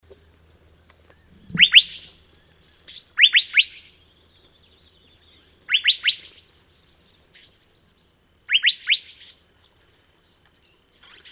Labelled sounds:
Curve-billed Thrasher (Toxostoma curvirostre)
- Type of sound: call, song
- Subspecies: palmeri
- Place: Whitewater Draw WA, near McNeal, Cochise Co, Arizona, United States
- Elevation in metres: 1200
- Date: 2013-10-14 08:59
- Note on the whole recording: mostly 2- and 3-note phrases, the latter just adding another tall note like the second; one liquid phrase in the middle, some song phrases as the end; call structure like palmeri, but in zone of intergradation in terms of morphology (see Phillips et al. 1964, Rojas-Soto 2003 Auk); 2nd recording of this individual as best interpretation, although it had moved a ways